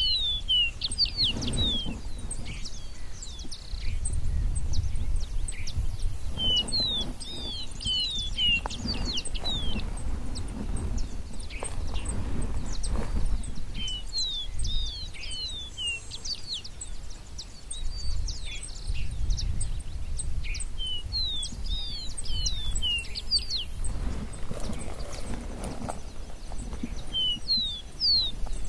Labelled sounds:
Dark-throated Seedeater (Sporophila ruficollis)
- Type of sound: song